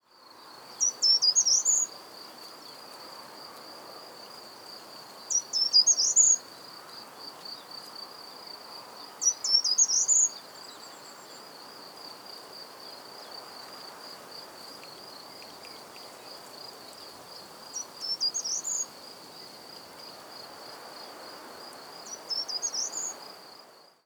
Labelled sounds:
Short-toed Treecreeper (Certhia brachydactyla)
- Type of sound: song
- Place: Albaret-le-Comtal, Lozère, Languedoc-Roussillon Midi-Pyrénées, France
- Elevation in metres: 1100
- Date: 2016-06-26 18:40
- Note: Same bird as XC333353. High-pass filtered (1000Hz, 6dB)